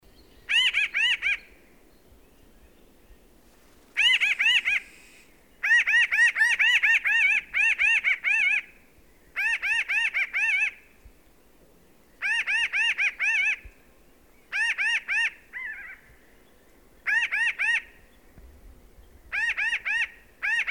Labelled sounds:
Pinyon Jay (Gymnorhinus cyanocephalus)
- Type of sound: call
- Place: La Corona Arriba, Sierra San Pedro Martir, Baja California, Mexico
- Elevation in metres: 2400
- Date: 2001-06-16